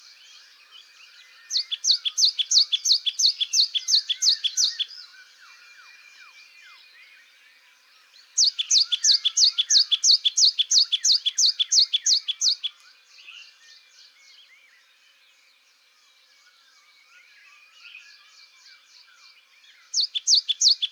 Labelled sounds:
Japanese Tit (Parus minor)
- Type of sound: song
- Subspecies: commixtus
- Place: Pak Sha O, Sai Kung District, New Territories, Hong Kong, China
- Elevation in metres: 70
- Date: 2020-04-09 06:00
- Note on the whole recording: Perched in village trees in area of secondary woodland. Normalised, 12dB HP filter at 1.5kHz